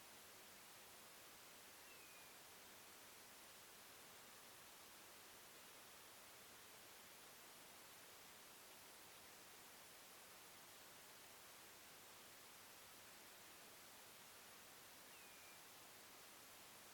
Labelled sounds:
Common Redshank (Tringa totanus)
- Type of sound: nocturnal flight call
- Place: Wilhelminaoord, Westerveld, Drenthe, Netherlands
- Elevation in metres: 10
- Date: 2022-08-24 01:51